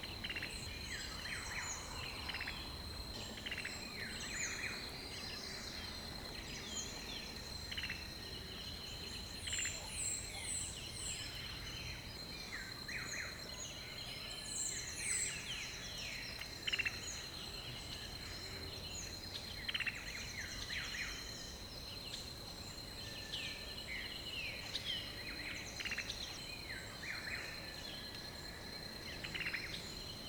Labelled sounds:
Rusty-fronted Tody-Flycatcher (Poecilotriccus latirostris)
- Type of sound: song